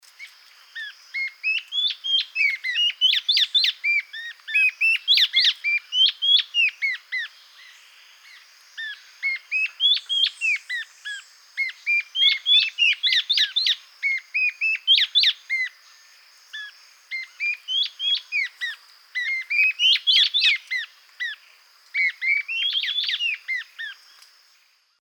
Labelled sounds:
Amazonian Streaked Antwren (Myrmotherula multostriata)
- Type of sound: call
- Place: Serra dos Carajás. Rio Itacaiúnas, Brazil
- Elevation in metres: 200
- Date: 2005-10-28 14:31
- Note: open secondary growth near river - song by pair